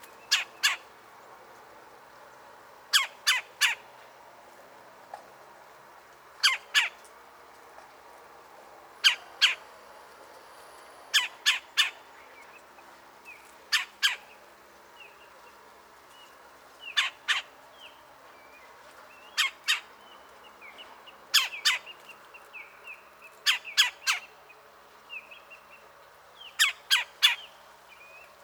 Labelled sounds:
Red-bellied Woodpecker (Melanerpes carolinus)
- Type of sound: call